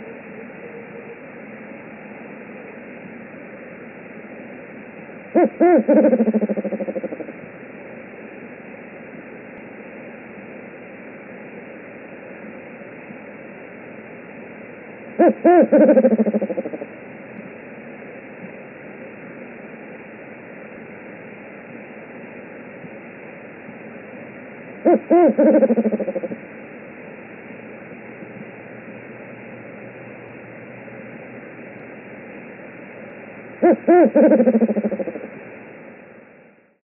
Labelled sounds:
Lesser Horned Owl (Bubo magellanicus)
- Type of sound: song